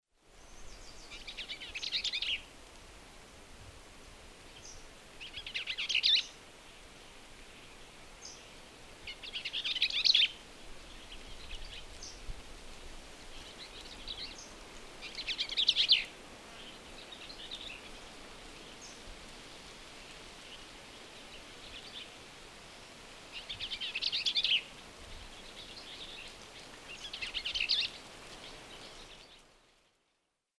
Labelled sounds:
Bell's Vireo (Vireo bellii)
- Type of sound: call, song
- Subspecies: arizonae
- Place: Sycamore Reservoir, Pima County, Arizona, United States
- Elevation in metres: 1300
- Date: 2017-04-08 11:53